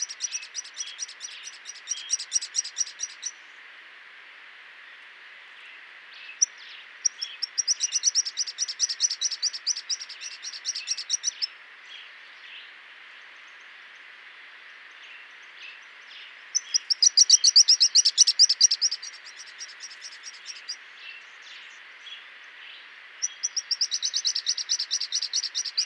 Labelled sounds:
Plain-mantled Tit-Spinetail (Leptasthenura aegithaloides)
- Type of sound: song